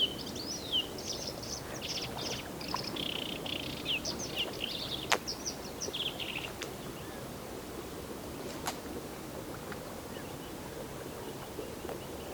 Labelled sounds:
Paddyfield Warbler (Acrocephalus agricola)
- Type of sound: song